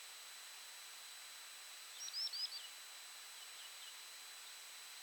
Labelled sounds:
Common Sandpiper (Actitis hypoleucos)
- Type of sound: nocturnal flight call
- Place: Hov, Uppsala, Uppsala län, Sweden
- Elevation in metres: 30
- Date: 2022-05-16 01:22